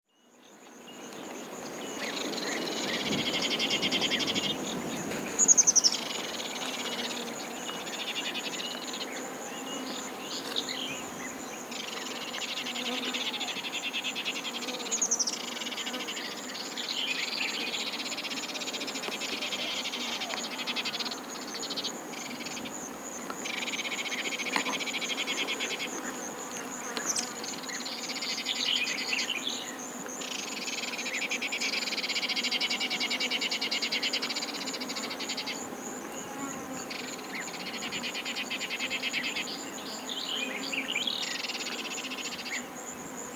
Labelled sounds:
Sombre Tit (Poecile lugubris)
- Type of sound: alarm call
- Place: Gaziantep, Şahinbey, Gaziantep, Turkey
- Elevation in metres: 850
- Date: 2000-05-06 08:30